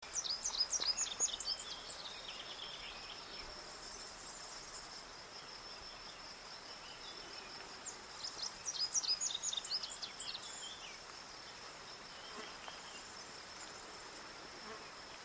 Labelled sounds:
Rock Bunting (Emberiza cia)
- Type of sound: song
- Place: Santo André, Montalegre, Vila Real, Portugal
- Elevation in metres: 850
- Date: 2018-07-08 11:19